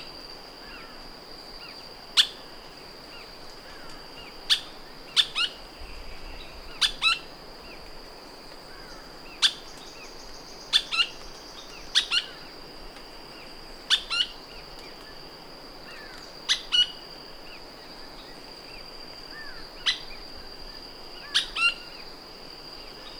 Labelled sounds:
White-eyed Foliage-gleaner (Automolus leucophthalmus)